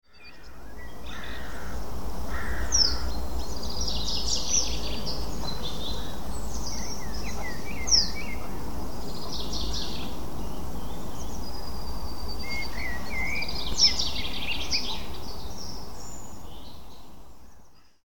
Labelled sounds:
Common Reed Bunting (Emberiza schoeniclus)
- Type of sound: call
- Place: Fiskarsinmäki, Lasilaakso, Espoo, Uusimaa, Finland
- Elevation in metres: 10
- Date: 2014-04-15 15:27